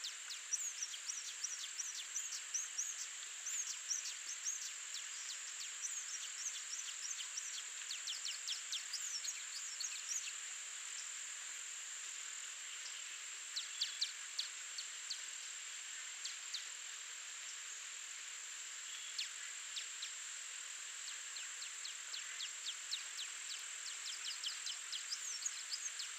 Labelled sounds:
Wine-throated Hummingbird (Selasphorus ellioti)